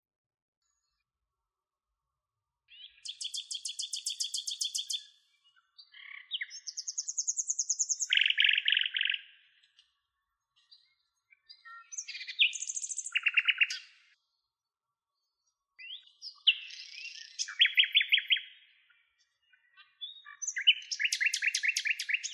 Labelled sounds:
Common Nightingale (Luscinia megarhynchos)
- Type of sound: song